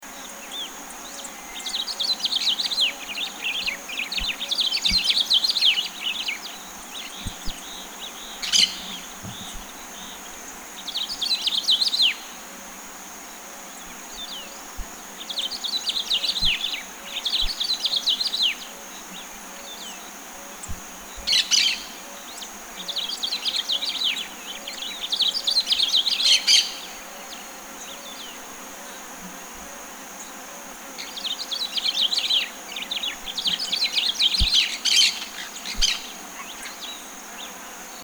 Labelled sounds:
Black-throated Saltator (Saltatricula atricollis)
- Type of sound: song
- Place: Garça, São Paulo, Brazil
- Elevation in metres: 650
- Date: 2012-02-19 09:00